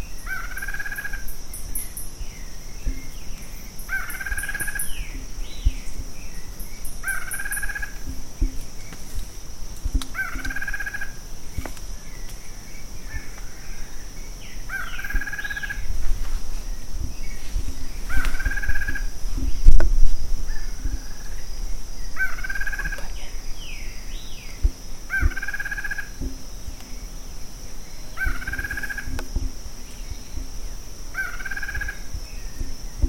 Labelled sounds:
Black-crowned Antshrike (Thamnophilus atrinucha)
- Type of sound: alarm call